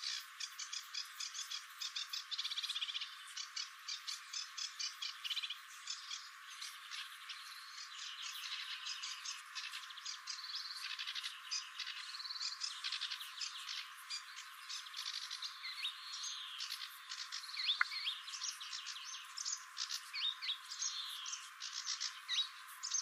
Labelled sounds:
Sedge Warbler (Acrocephalus schoenobaenus)
- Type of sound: song